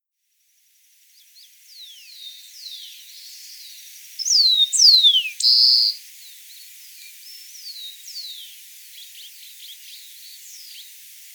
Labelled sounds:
Rufous-collared Sparrow (Zonotrichia capensis)
- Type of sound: song
- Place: Parque Regional Barbas-Bremen, Filandia, Quindio, Colombia
- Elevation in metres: 1900
- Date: 2008-02-18 15:30